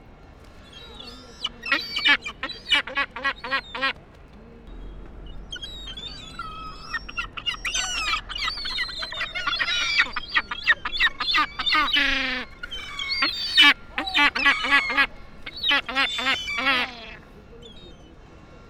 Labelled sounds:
Caspian Gull (Larus cachinnans)
- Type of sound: call
- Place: Hamburg, Hamburg, Germany
- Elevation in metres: 0
- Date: 2019-11-08 15:00
- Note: 1st calendar year. Herring gulls only from second 5 to 10